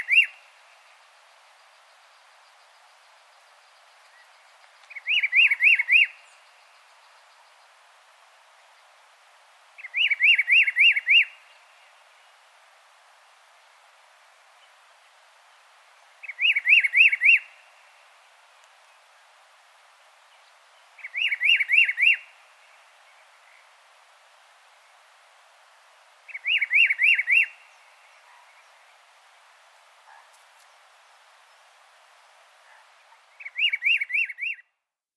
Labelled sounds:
Rufous-browed Peppershrike (Cyclarhis gujanensis)
- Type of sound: song